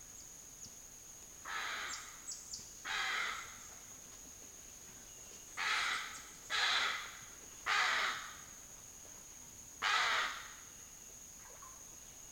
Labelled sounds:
Red-throated Caracara (Ibycter americanus)
- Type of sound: song